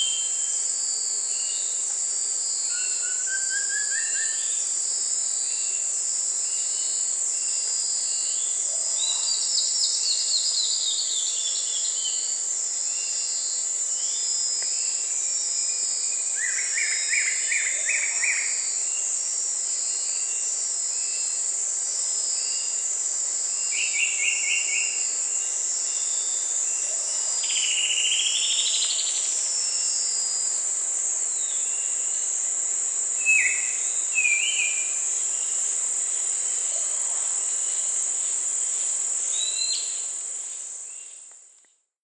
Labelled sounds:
Lawrence's Thrush (Turdus lawrencii)
- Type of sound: song